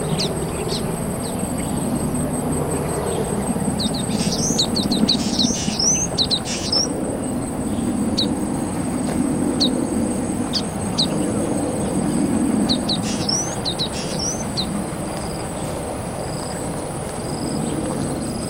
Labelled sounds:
Common Waxbill (Estrilda astrild)
- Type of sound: song